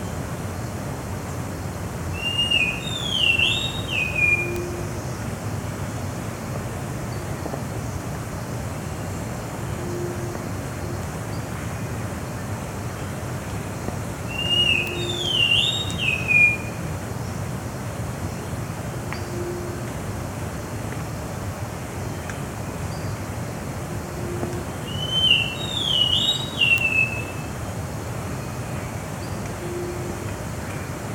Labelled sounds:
Foothill Schiffornis (Schiffornis aenea)
- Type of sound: song